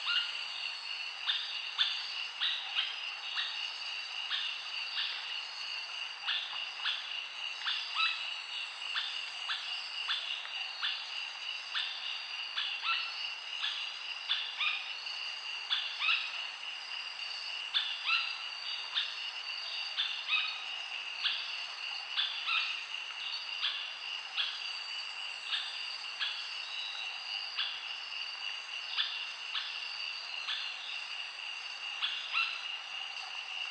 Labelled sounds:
Pernambuco Foliage-gleaner (Automolus lammi)
- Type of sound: call